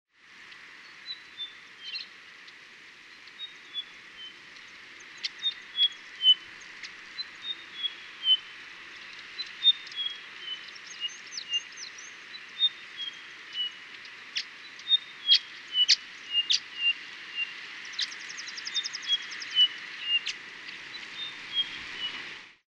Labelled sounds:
Grey-headed Batis (Batis orientalis)
- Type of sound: song
- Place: Awash National Park, Ethiopia
- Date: 2015-12-05 16:00